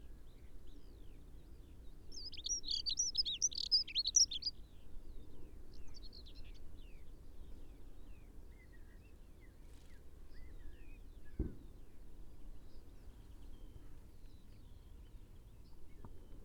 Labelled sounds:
Dunnock (Prunella modularis)
- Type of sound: song
- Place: Ryedale District (near Helperthorpe), North Yorkshire, England, United Kingdom
- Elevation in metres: 80
- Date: 2017-04-28 07:38